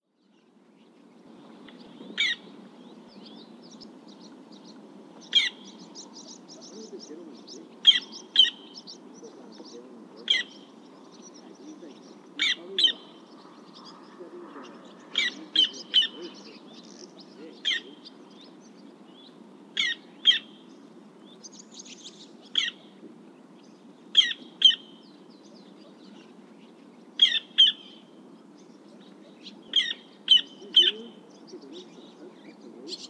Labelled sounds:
Virginia Rail (Rallus limicola)
- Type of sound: call, song
- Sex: female, male
- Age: adult
- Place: Oso Flaco Lake, Nipomo, California, United States
- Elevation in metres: 0
- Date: 2020-08-25 9:05
- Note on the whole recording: Birds in reeds at edge of lake. First set of calls (screech) start 0:02.00 . -----Song (single syllable of kiddik song) at 0:52.00 . -----Longer male song, like above, overlaps with mate giving long call at 1:30.00 . ------Then a pair giving long calls (grunt series) together at 1:57.50 . (Sennheiser ME62 omni mic, 24 inch Roché parabola, Marantz PMD 661) Foggy, 63 deg F